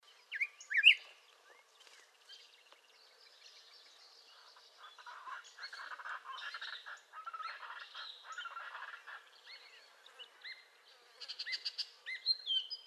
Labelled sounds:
Yellow Grosbeak (Pheucticus chrysopeplus)
- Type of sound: call, song
- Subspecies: dilutus
- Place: Arroyo Uvalama, Álamos, Sonora, Mexico
- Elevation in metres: 400
- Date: 2018-05-10 07:28
- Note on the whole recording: more than one bird; starts with one short song, then some very soft warbled calls, then stronger, longer songs, followed by some quiet songs and song phrases toward the end; no call notes (high chinks are the oriole); some more soft warbled calls after 6:00 (very faint)